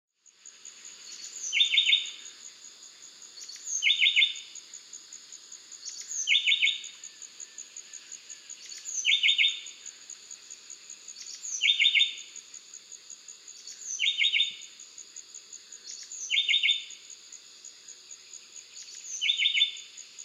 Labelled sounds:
White-breasted Wood Wren (Henicorhina leucosticta)
- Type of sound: song
- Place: Brownsberg, Brokopondo, Suriname
- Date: 2014-03-17 17:00